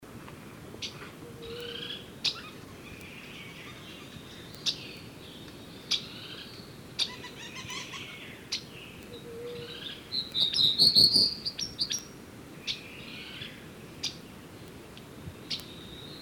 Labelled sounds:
Grey-and-gold Warbler (Myiothlypis fraseri)
- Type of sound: duet
- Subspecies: fraseri
- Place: AM Ecuador Loja: Tambo Negro 10 km E Macará
- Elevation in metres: 650
- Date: 1991-02-04